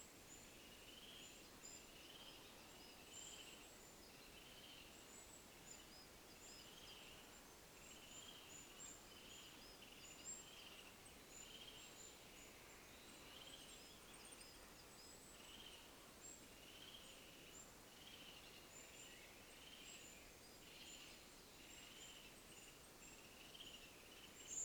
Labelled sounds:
Eurasian Treecreeper (Certhia familiaris)
- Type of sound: song